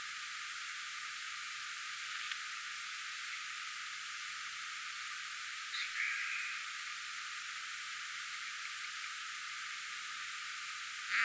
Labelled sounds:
Poecilimon pulcher
- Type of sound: calling song
- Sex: male
- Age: adult
- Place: Aydin, Dilek Yarimadasi Milli Parki (ca. 20 km wsw Söke) (27° 12' E, 37° 42' N), elev. 5 m, coll. K.-G. Heller, location: loc_HEL00002, Turkey
- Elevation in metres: 5
- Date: 2000-06-11
- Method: studio recording
- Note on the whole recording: original filename: POPU0004.wav, gelegentlich unsicher, ob CH3321 oder CH3222, 1 kHz Hochpass